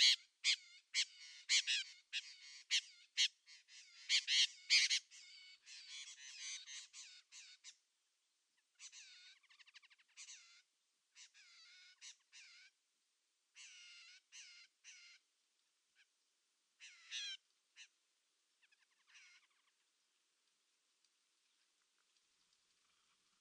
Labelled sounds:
Chinese Babax (Pterorhinus lanceolatus)
- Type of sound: call